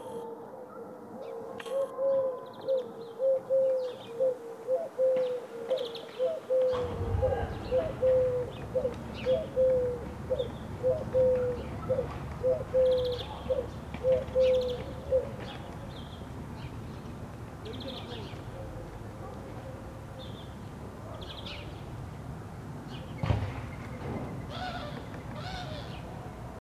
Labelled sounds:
European Greenfinch (Chloris chloris)
- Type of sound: song